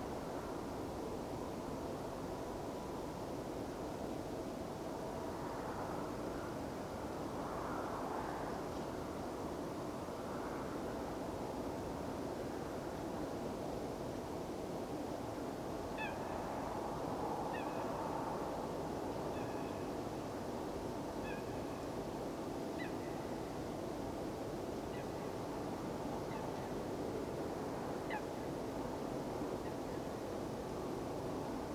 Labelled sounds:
Eurasian Coot (Fulica atra)
- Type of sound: nocturnal flight call